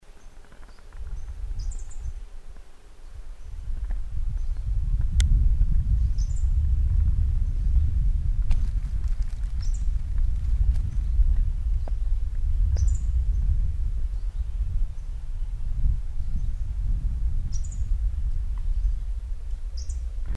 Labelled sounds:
Gansu Leaf Warbler (Phylloscopus kansuensis)
- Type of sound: call
- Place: Baise Shi, Guangxi Zhuangzuzizhiqu, China
- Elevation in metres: 862
- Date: 2016-11-29 10:00